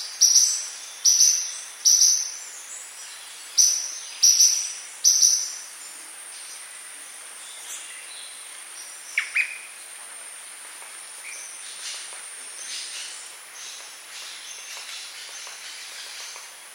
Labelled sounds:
Brownish Elaenia (Elaenia pelzelni)
- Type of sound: call